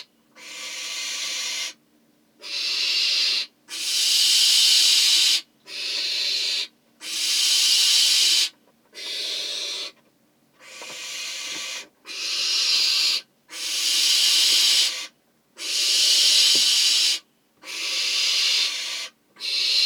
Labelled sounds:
Western Barn Owl (Tyto alba)
- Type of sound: begging call